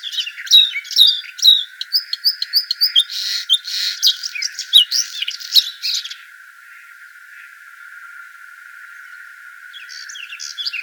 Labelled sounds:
Bluethroat (Luscinia svecica)
- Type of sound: song